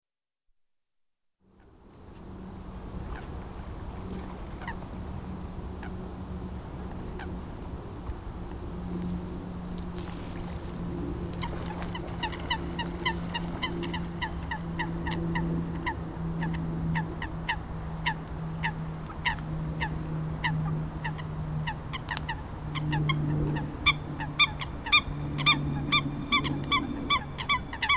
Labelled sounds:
Eurasian Coot (Fulica atra)
- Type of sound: call
- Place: Send, Surrey, England, United Kingdom
- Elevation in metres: 20